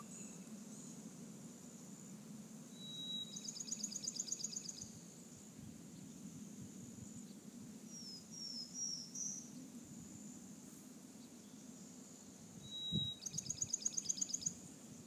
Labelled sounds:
Bachman's Sparrow (Peucaea aestivalis)
- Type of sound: song
- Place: Joe Kurz WMA, Meriwether County, Georgia, United States
- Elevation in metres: 220
- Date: 2016-06-12 10:00